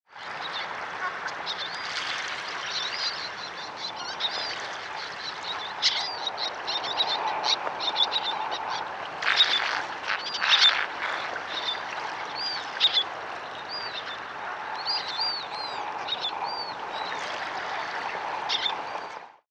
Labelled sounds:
Damara Tern (Sternula balaenarum)
- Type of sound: call
- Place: Walvisbay area, Namibia
- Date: 2016-11-08 16:00